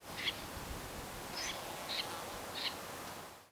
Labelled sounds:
Common Snipe (Gallinago gallinago)
- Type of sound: flight call
- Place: Altura, Castro Marim, Faro, Portugal
- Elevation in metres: 30
- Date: 2019-11-13 17:10